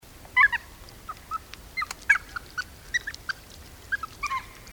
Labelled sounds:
Crab-plover (Dromas ardeola)
- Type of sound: call, flight call
- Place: Jamnagar, Gujarat, India
- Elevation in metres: 0
- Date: 2013-02-12 11:00